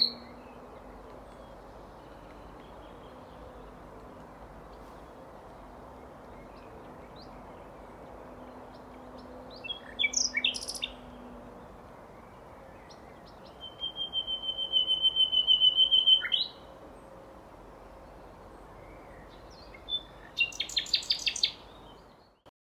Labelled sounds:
Common Nightingale (Luscinia megarhynchos)